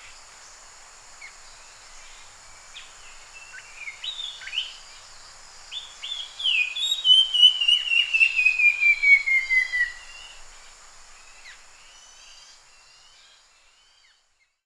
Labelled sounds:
Rufous-crowned Babbler (Malacopteron magnum)
- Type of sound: song